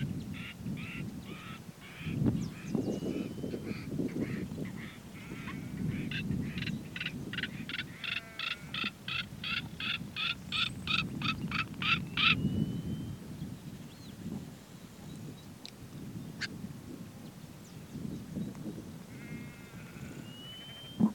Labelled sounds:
Northern Black Korhaan (Afrotis afraoides)
- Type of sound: call